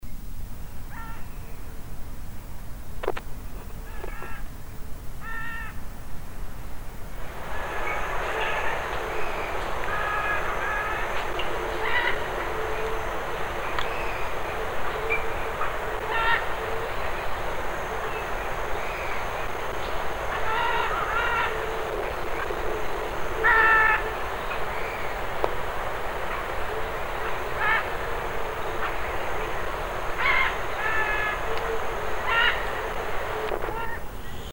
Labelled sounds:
Military Macaw (Ara militaris)
- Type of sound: One or two birds in flight
- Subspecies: militaris
- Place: Colombia Reserva Los Besotes_Vereda Los Besotes (Cerro Los Besotes), municipio Valledupar, Cesar, Colombia
- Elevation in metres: 430
- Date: 2001-05-22 10:19